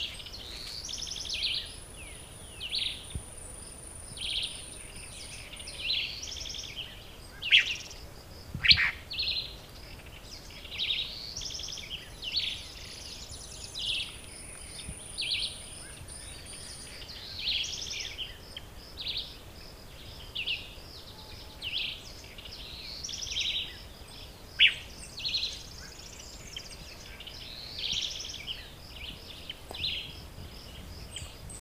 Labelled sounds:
Olivaceous Elaenia (Elaenia mesoleuca)
- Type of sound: Song